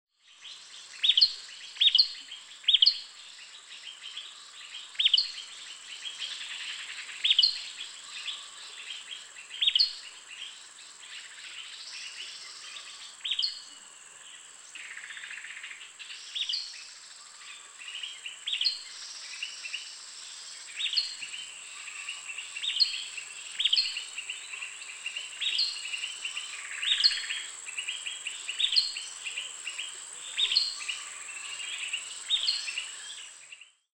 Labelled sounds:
Ashy Tailorbird (Orthotomus ruficeps)
- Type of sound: song
- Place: Deremakot forest reserve, Sabah, Borneo, Malaysia
- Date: 2017-02-09 11:00